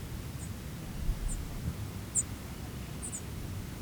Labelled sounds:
Savannah Sparrow (Passerculus sandwichensis)
- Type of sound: flight call
- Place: Westport, Bristol, Massachusetts, United States
- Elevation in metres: 0
- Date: 2013-09-19 06:30